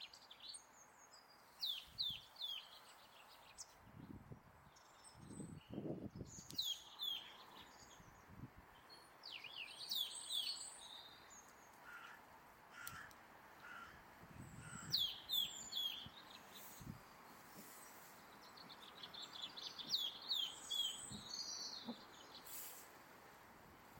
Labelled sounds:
Eurasian Nuthatch (Sitta europaea)
- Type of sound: call
- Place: Great Britain (near Falkirk), Falkirk, Scotland, United Kingdom
- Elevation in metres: 10
- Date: 2022-02-20 10:00